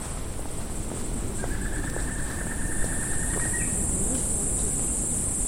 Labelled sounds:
Black-crowned Antshrike (Thamnophilus atrinucha)
- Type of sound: song
- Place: Tayrona National Park, Santa Marta, Magdalena. In the trail between el Cabo San Juan and Arrecifes., Colombia
- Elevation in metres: 40
- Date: 2017-01-06 16:00
- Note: One individual was heard on forest interior of lowland rain forest probably a male singing from understory. Recording distance was 20 meters. I amplified the cut (6 db). This cut reaplaces a previous recording labeled as XC361489, which I decided to delete due to its very poor sound quality. Its a cut of the same individual